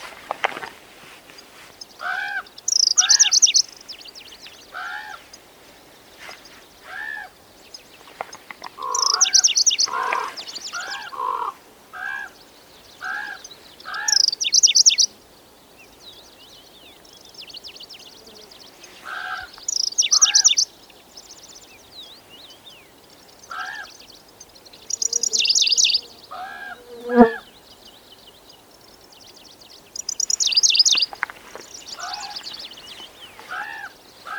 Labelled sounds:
Middendorff's Grasshopper Warbler (Helopsaltes ochotensis)
- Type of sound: song